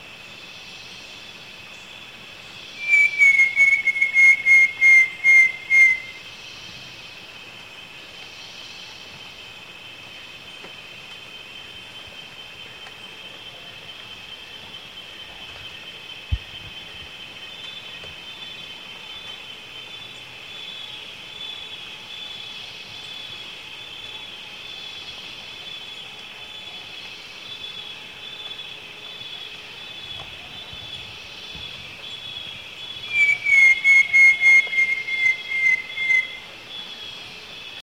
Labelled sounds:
Streak-chested Antpitta (Hylopezus perspicillatus)